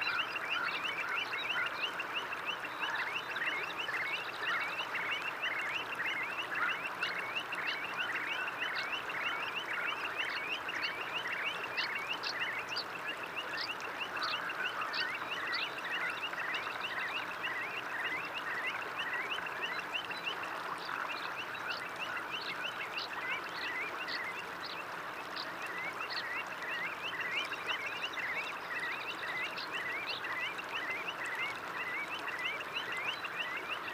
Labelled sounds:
Spotted Sandpiper (Actitis macularius)
- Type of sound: song